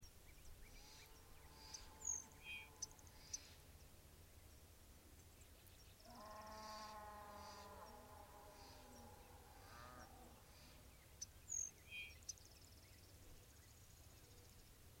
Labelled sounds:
Sierra Madre Sparrow (Xenospiza baileyi)
- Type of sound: song
- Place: Ejido Ojo de Agua del Cazador, KM85 Durango Highway, Durango, Mexico
- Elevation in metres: 2366
- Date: 2010-05-09